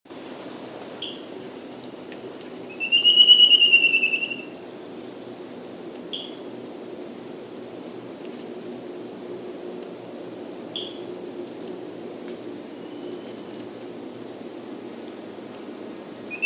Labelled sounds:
Slaty-crowned Antpitta (Grallaricula nana)